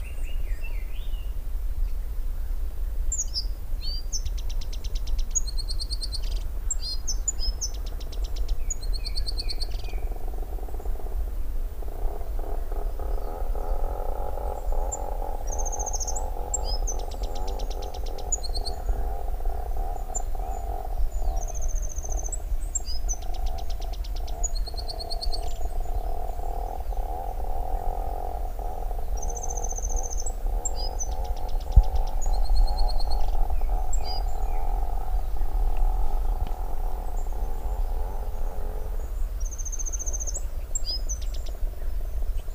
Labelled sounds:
Oriole Finch (Linurgus olivaceus)
- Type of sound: song